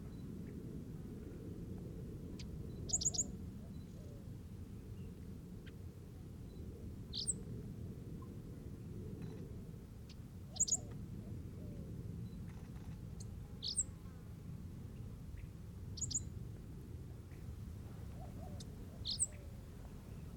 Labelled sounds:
Five-striped Sparrow (Amphispizopsis quinquestriata)